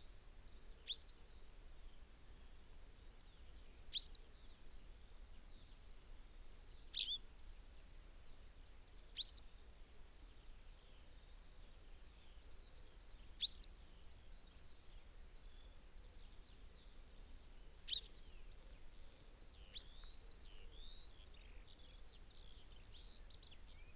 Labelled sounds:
Western Yellow Wagtail (Motacilla flava)